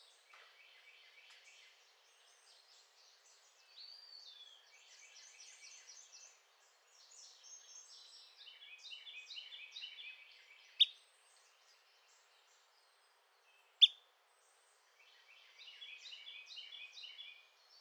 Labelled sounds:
Alder Flycatcher (Empidonax alnorum)